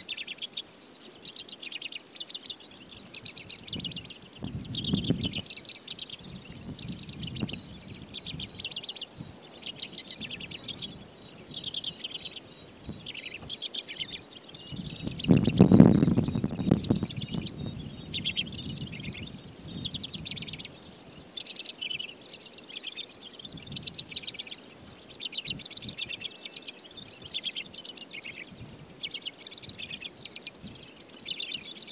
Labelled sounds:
Melodious Lark (Mirafra cheniana)